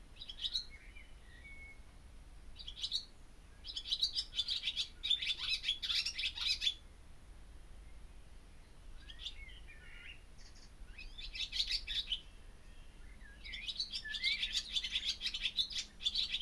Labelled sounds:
Barn Swallow (Hirundo rustica)